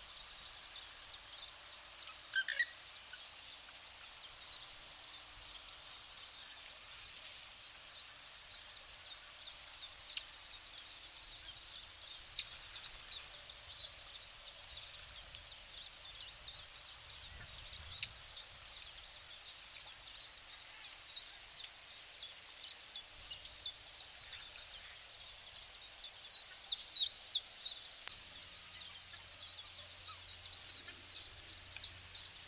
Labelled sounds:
Common Chiffchaff (Phylloscopus collybita)